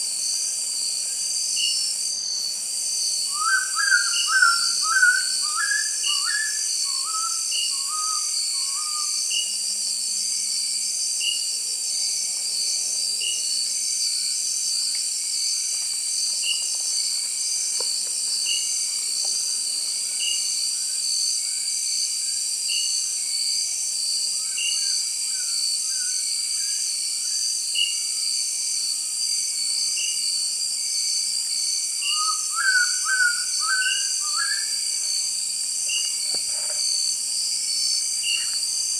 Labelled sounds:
Oriental Bay Owl (Phodilus badius)
- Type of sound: song
- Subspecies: badius
- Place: My Nature Resort, Sepilok, Malaysia
- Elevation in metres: 40
- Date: 2018-02-17 21:30